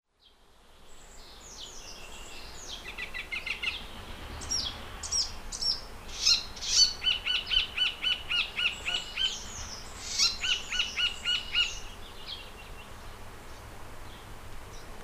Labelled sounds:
Icterine Warbler (Hippolais icterina)
- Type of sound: song
- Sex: male
- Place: Turzyn, Mazowieckie Voivodeship, Poland
- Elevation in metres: 80
- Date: 2017-05-20 14:30
- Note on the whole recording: habitat: shrubs in a village next to river valley